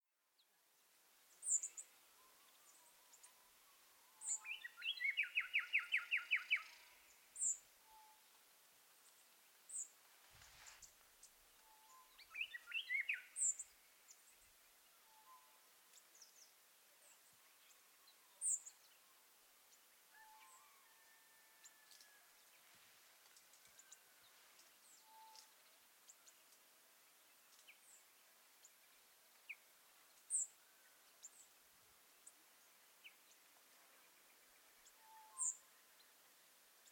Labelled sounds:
Abyssinian Slaty Flycatcher (Melaenornis chocolatinus)
- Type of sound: call
- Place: B30 below Lemolima Lodge, Simien NP, North Gondar, Amhara, Ethiopia
- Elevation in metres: 2800
- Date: 2019-04-11 10:00
- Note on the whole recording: Quiet, very high pitched calls from bird perching rather low in open forest on below road. Also snatches of Abyssinian Catbird at 0:05 and 0:12. High pass filter applied to remove reduce some distracting background noise